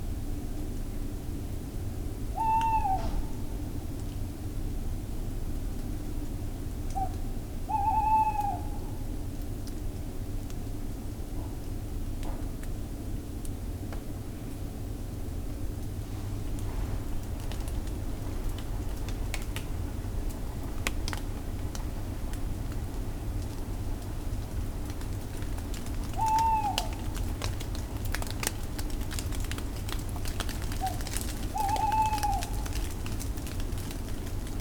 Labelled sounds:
Tawny Owl (Strix aluco)
- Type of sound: call